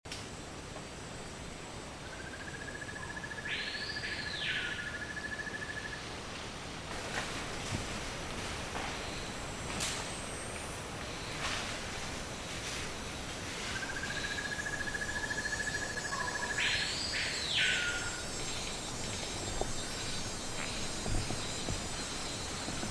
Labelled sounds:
White-necked Puffbird (Notharchus hyperrhynchus)